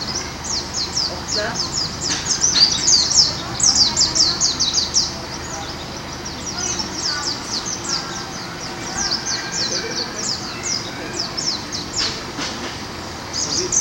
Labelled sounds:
Lowland White-eye (Zosterops meyeni)
- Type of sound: call